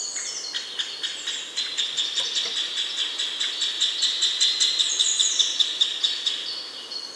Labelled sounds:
Middle Spotted Woodpecker (Dendrocoptes medius)
- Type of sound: call
- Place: Raizeux, Yvelines, Île-de-France, France
- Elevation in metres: 150
- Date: 2020-02-09 08:30